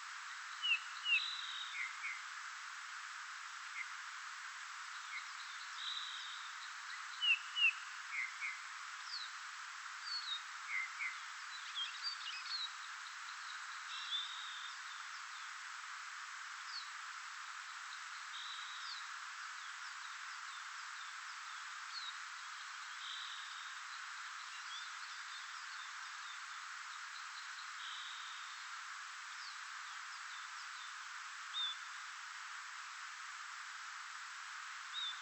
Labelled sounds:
Eurasian Bullfinch (Pyrrhula pyrrhula)